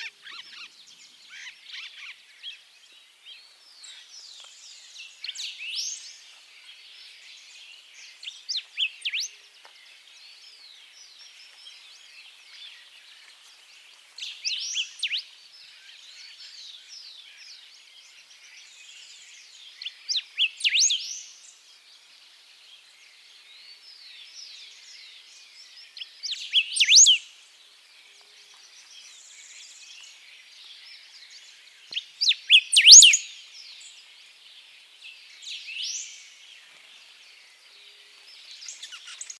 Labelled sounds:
Golden-billed Saltator (Saltator aurantiirostris)
- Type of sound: song